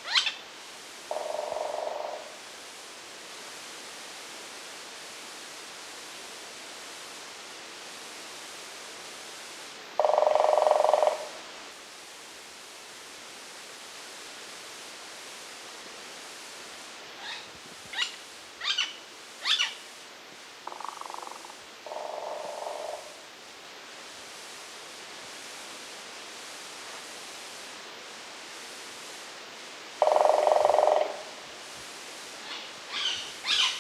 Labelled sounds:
Ochre-backed Woodpecker (Celeus ochraceus)